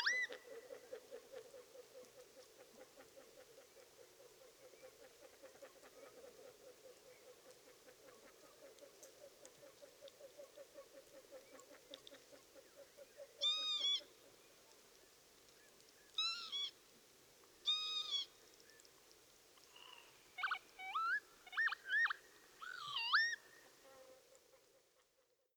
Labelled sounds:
Northern Lapwing (Vanellus vanellus)
- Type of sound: song